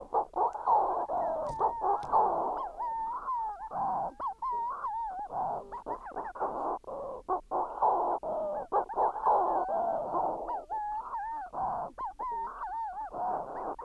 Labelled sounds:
Manx Shearwater (Puffinus puffinus)
- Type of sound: call
- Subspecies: puffinus
- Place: Marloes and St. Brides, Pembrokeshire, Wales, United Kingdom
- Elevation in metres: 30
- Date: 2016-05-16 00:40
- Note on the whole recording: Manx shearwater calls and song ..? not filtered ... open lavaliers on the end of a fishing landing pole ... background noise ... birds calling from burrow